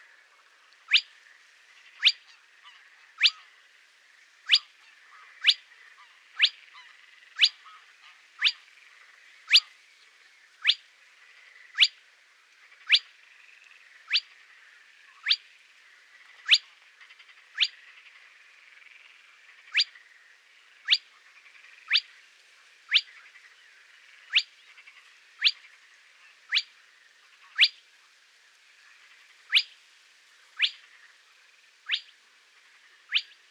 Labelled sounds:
Spotted Crake (Porzana porzana)
- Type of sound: song